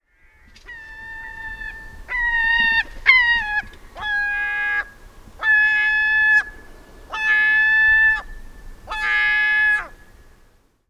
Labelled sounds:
European Herring Gull (Larus argentatus)
- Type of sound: song
- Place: Hamarøy, Nordland, Norway
- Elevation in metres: 10
- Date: 2015-07-15 11:30